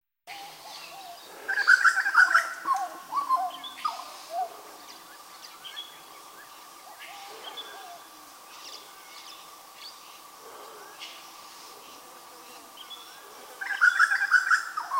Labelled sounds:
Silver-backed Butcherbird (Cracticus argenteus)
- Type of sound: song
- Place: Banyan Caravan Park, Rum Jungle, Coomalie Shire, Northern Territory, Australia
- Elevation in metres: 80
- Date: 2017-10-25 05:52
- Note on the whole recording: Birds had been calling for about 20 minutes around sunrise spaced a few minutes apart